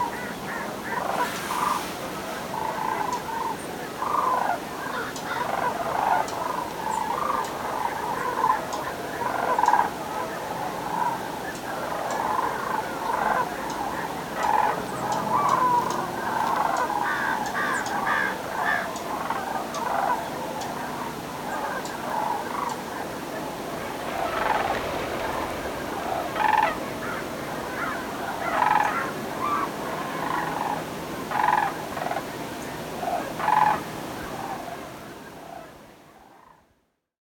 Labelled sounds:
Sandhill Crane (Antigone canadensis)
- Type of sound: call